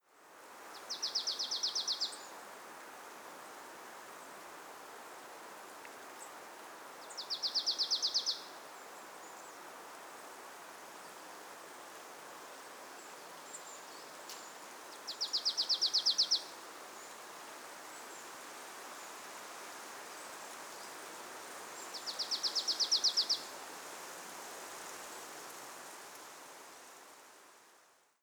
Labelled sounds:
Marsh Tit (Poecile palustris)
- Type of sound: song
- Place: Naturpark Stromberg-Heuchelberg, Baden-Württemberg, Germany
- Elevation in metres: 300
- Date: 2016-02-10